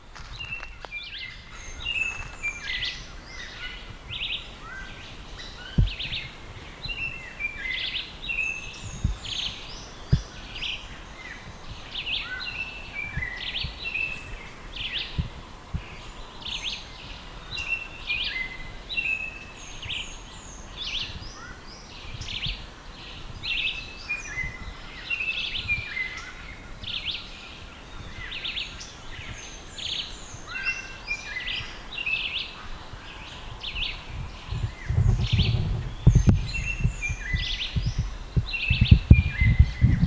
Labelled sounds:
Red-crowned Ant Tanager (Habia rubica)
- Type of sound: song
- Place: PP Urugua-i, Misiones, Argentina
- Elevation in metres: 320
- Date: 2018-12-03 06:30
- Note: Grabacion consultada con Leandro Castillo (Jardin de los Picaflores, Puerto Iguazú)